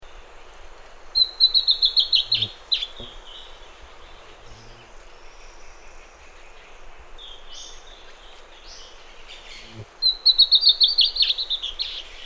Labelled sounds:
Bertoni's Antbird (Drymophila rubricollis)
- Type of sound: song
- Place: Intervales State Park, São Paulo, Brazil
- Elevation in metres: 850
- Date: 2015-12-08 08:30